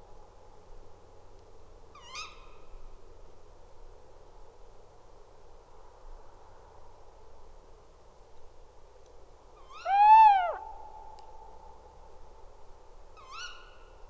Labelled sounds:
Tawny Owl (Strix aluco)